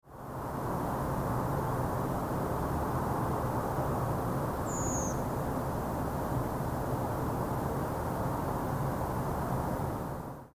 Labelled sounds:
Redwing (Turdus iliacus)
- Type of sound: flight call, nocturnal flight call
- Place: Pihlajamäki, Helsinki, Uusimaa, Finland
- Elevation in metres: 40
- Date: 2019-10-07 03:11